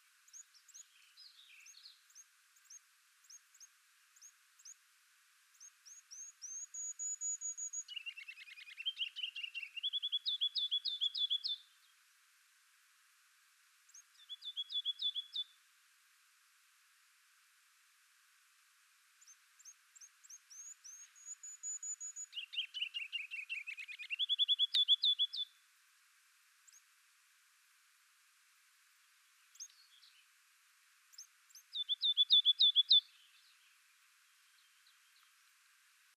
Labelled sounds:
Ruby-crowned Kinglet (Corthylio calendula)
- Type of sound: song